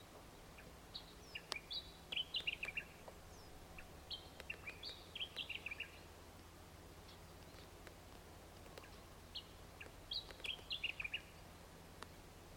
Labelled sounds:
Sakhalin Grasshopper Warbler (Helopsaltes amnicola)
- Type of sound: call
- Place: Nemuro City Meiji Park, Hokkaido, Japan
- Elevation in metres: 10
- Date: 2019-06-06 09:00